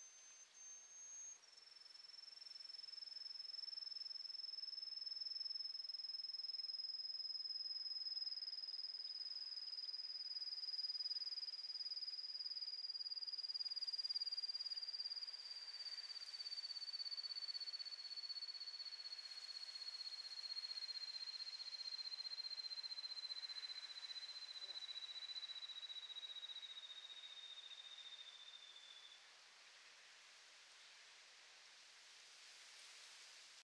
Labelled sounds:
Yellow-bellied Bush Warbler (Horornis acanthizoides)
- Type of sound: song